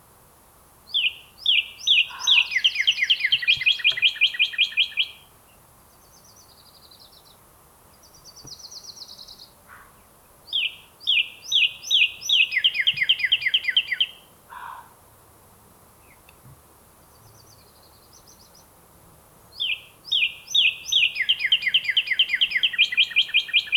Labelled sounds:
Northern Cardinal (Cardinalis cardinalis)
- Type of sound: song